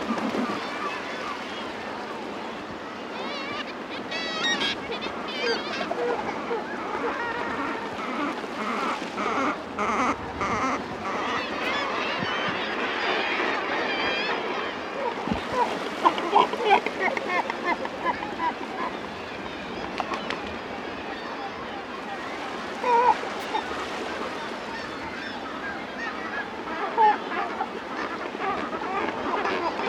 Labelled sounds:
European Shag (Gulosus aristotelis)
- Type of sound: call